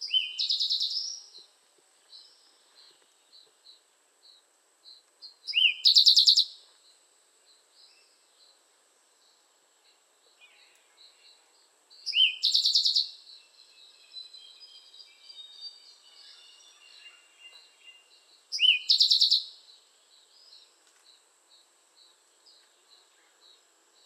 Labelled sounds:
Spotted Towhee (Pipilo maculatus)
- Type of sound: song